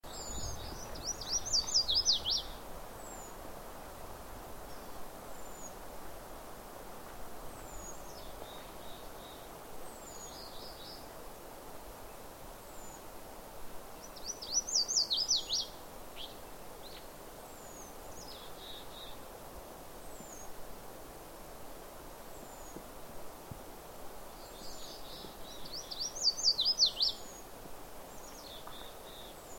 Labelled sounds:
Red-faced Warbler (Cardellina rubrifrons)
- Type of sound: song
- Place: Approx 1/2 mi beyond Water Canyon Picnic Area, at marker 9. Socorro county, NM, United States
- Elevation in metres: 2100
- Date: 2017-04-25 13:57
- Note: Two Red-faced Warblers were present at a location where they've been seen for several years. They flew back and forth across the gravel road, foraging mainly in Gambel's oaks that were just leafing out. Habitat pine-oak woodlands in canyon with small stream nearby. Black-throated Gray Warbler, Grace's Warbler, and Mountain Chickadees active in the same area